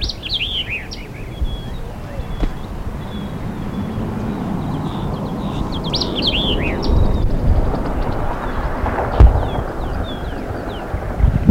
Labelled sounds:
White-eyed Vireo (Vireo griseus)
- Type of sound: song